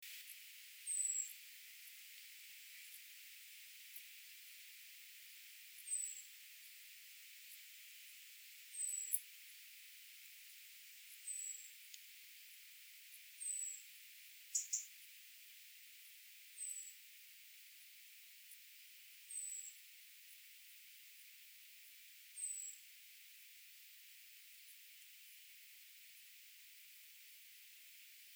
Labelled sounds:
European Robin (Erithacus rubecula)
- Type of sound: call
- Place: Augsburg, Siebentischwald, east of past Behringer Hof, Germany
- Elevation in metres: 500
- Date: 2017-07-22 14:30